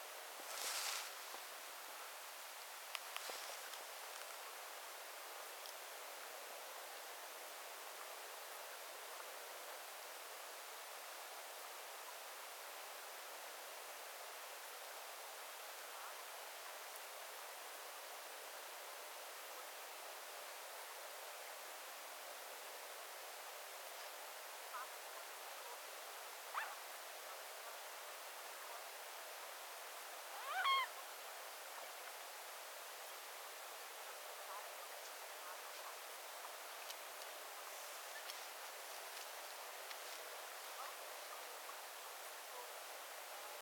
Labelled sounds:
Mute Swan (Cygnus olor)
- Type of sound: call